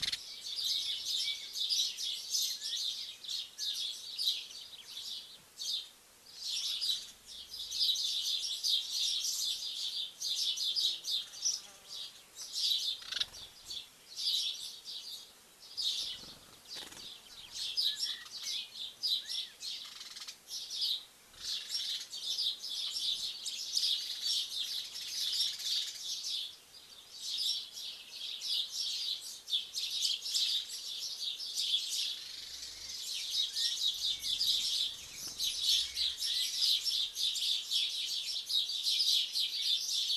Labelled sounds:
House Sparrow (Passer domesticus)